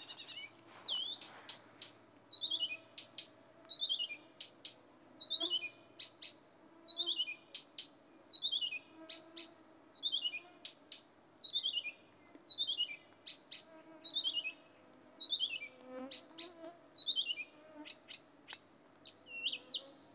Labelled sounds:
Blyth's Reed Warbler (Acrocephalus dumetorum)
- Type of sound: song